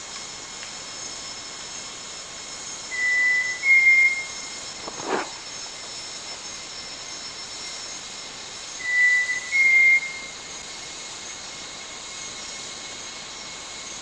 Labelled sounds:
Bornean Wren-Babbler (Ptilocichla leucogrammica)
- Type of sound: song